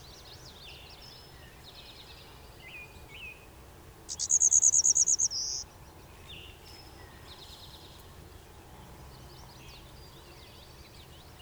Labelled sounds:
Golden-winged Warbler (Vermivora chrysoptera)
- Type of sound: call and alternate song